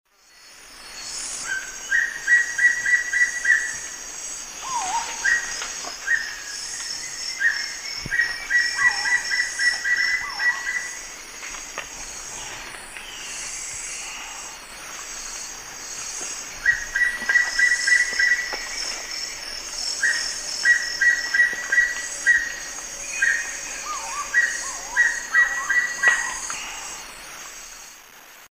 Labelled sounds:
Wing-barred Piprites (Piprites chloris)
- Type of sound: song, calls
- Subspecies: tschudii
- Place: Sucumbíos: 'Sacha Lodge', n bank Río Napo, Ecuador
- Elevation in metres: 220